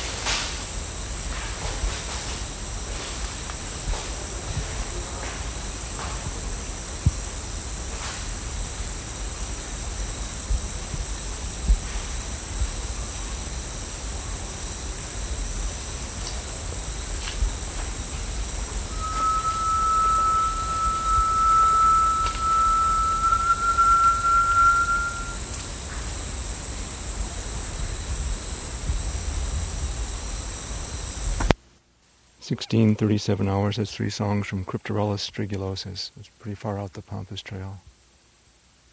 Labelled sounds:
Brazilian Tinamou (Crypturellus strigulosus)
- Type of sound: song